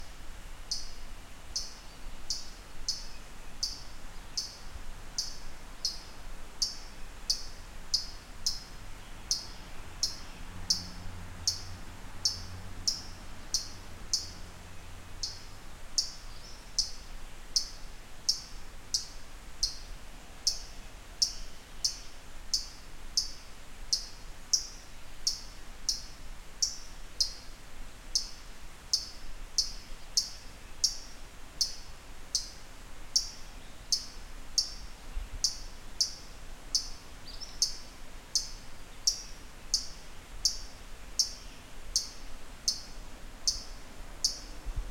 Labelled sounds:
Louisiana Waterthrush (Parkesia motacilla)
- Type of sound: call
- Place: Bloomery, Hampshire, West Virginia, United States
- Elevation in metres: 220
- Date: 2013-06-23 06:30
- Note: Hemlock streamside habitat